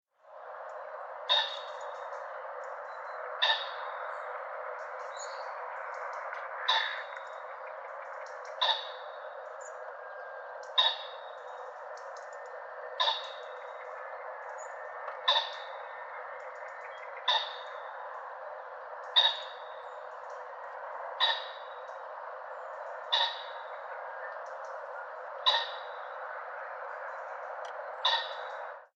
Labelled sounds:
Common Pheasant (Phasianus colchicus)